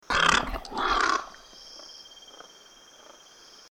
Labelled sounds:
White-backed Night Heron (Gorsachius leuconotus)
- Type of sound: call, flight call
- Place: Mushingashi, Mumbwa, Central Province, Zambia
- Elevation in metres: 1100
- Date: 2022-10-09 22:30
- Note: loud croaking call in flight upon approach in response to PB; recording mid call first few notes missing